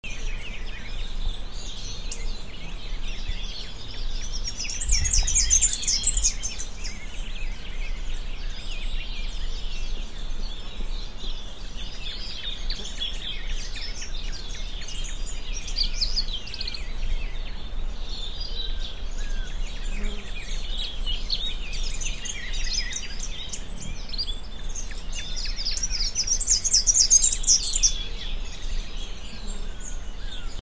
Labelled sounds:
Three-banded Warbler (Basileuterus trifasciatus)
- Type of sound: song
- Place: Quebrada Shambo, Zona Reservada Laquipampa, Ferrenafe, Lambayeque, Peru
- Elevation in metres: 1400
- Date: 2005-02-17 10:17